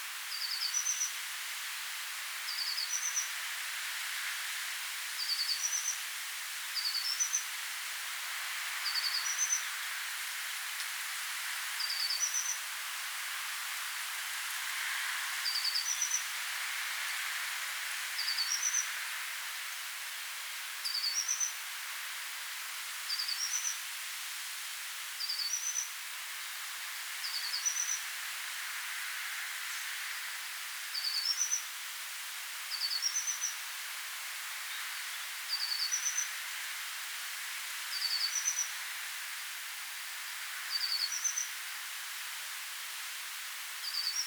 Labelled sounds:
Eurasian Blue Tit (Cyanistes caeruleus)
- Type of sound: song